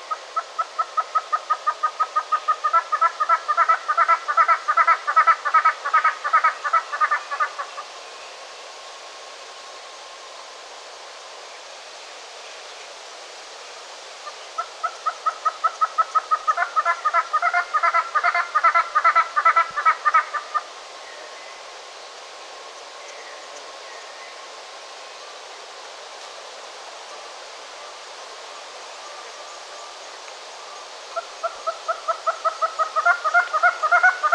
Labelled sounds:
Southern Red-billed Hornbill (Tockus rufirostris)
- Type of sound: song